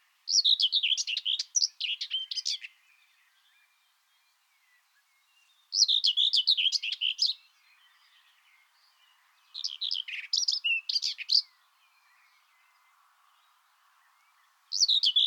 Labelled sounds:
Common Whitethroat (Curruca communis)
- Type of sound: song